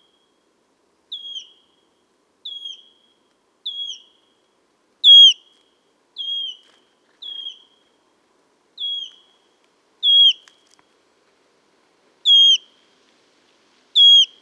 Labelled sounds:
Wood Warbler (Phylloscopus sibilatrix)
- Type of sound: alarm call